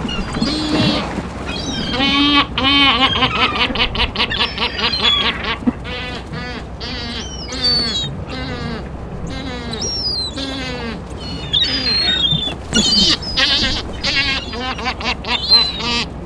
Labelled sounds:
Caspian Gull (Larus cachinnans)
- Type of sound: call